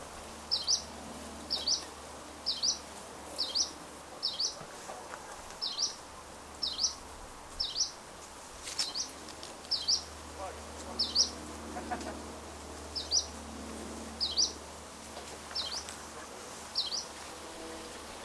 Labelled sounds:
Hume's Leaf Warbler (Phylloscopus humei)
- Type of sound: call
- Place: Villeneuve-lès-Maguelone, Hérault, Languedoc-Roussillon, France
- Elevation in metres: 2
- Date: 2014-11-16 15:00